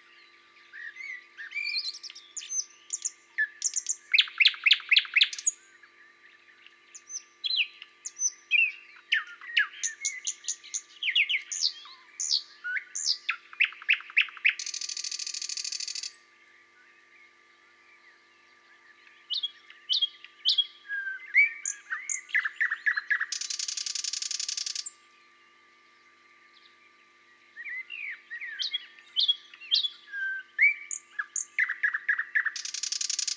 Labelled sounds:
Thrush Nightingale (Luscinia luscinia)